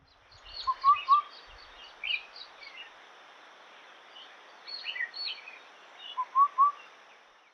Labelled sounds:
Streak-breasted Scimitar Babbler (Pomatorhinus ruficollis)
- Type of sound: song
- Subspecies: beaulieui
- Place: Muang Nan Highlands (Buffalo farm area), Luang Prabang, Laos
- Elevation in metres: 1700
- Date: 2022-05-01 10:30
- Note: Not seen vocalising, but species was seen just before and after in the same area